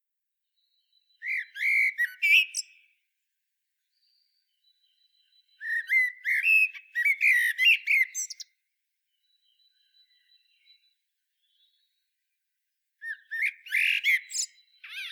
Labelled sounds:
Common Blackbird (Turdus merula)
- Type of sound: song
- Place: Essen-Werden, Ruhrgebiet, Nordrhein-Westfalen, Germany
- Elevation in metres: 110
- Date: 2017-03-26 05:55